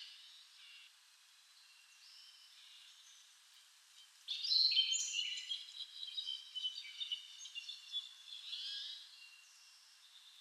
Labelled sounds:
Orange-billed Nightingale-Thrush (Catharus aurantiirostris)
- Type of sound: song